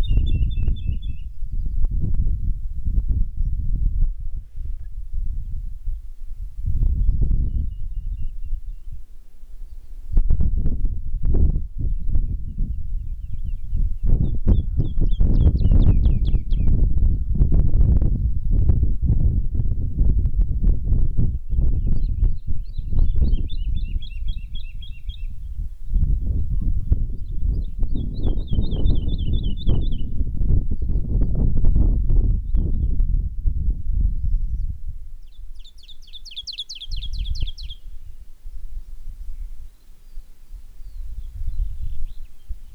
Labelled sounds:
Woodlark (Lullula arborea)
- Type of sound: song